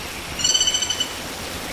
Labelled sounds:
Crimson-backed Flameback (Chrysocolaptes stricklandi)
- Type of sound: call
- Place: Kandy, Sri Lanka
- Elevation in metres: 600
- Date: 2014-12-11 07:30